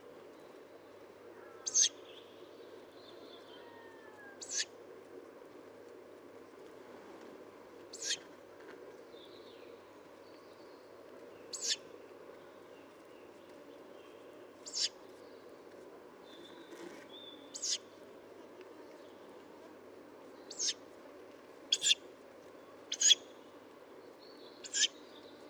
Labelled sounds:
Ural Owl (Strix uralensis)